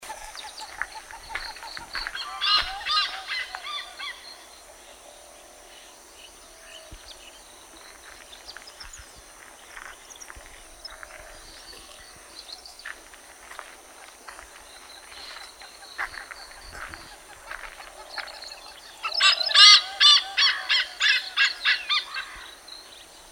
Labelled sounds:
Malabar Pied Hornbill (Anthracoceros coronatus)
- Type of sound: call
- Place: Cotarli, Sanguem, South Goa, Goa, India
- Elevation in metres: 20
- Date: 2015-11-08 09:30